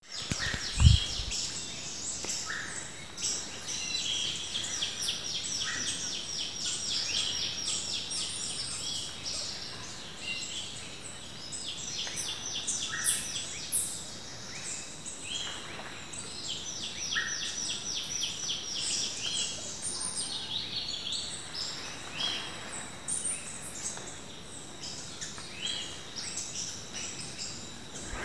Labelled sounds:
Russet Antshrike (Thamnistes anabatinus)
- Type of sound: song
- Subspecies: aequatorialis
- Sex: male
- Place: WildSumaco Lodge, Hatun Sumaku, Cantón Archidona, Provincia de Napo, Ecuador
- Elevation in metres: 1500
- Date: 2021-01-07 08:30